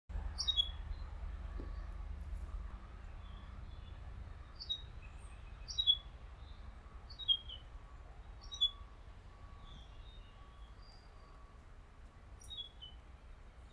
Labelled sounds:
Common Chaffinch (Fringilla coelebs)
- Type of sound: call
- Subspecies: maderensis
- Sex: male
- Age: adult
- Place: Quinta do Santo (Santo António da Serra) - Santa Cruz, Madeira, Portugal
- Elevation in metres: 700
- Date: 2023-05-30 11:30